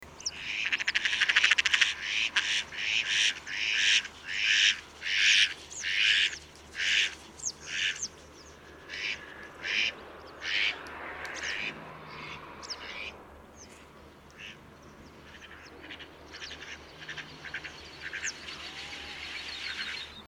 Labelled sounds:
Yellow-billed Duck (Anas undulata)
- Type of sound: call
- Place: Sululta Plains, Ethiopia
- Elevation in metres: 2600
- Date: 2014-12-19 09:30
- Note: calls from the same flock as in XC277056, after being flushed again, as it flew around me back towards another pool